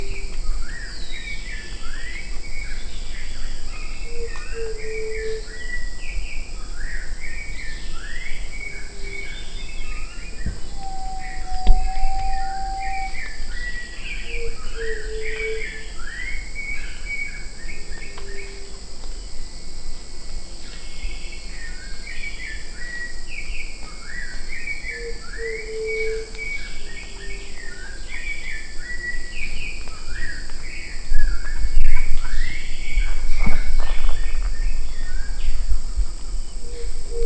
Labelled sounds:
Slaty-breasted Tinamou (Crypturellus boucardi)
- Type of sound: call, song
- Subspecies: boucardi
- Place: Adolfo Ruiz Cortines, San Andres Tuxtla, Veracruz, Mexico
- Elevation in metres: 1000
- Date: 2007-06-07 10:00